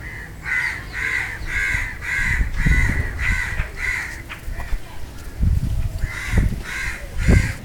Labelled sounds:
House Crow (Corvus splendens)
- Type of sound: call
- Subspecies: protegatus
- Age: adult
- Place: Palaiyoothu, Trincomalee, Eastern Province, Sri Lanka
- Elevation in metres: 20
- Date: 2021-10-18 17:29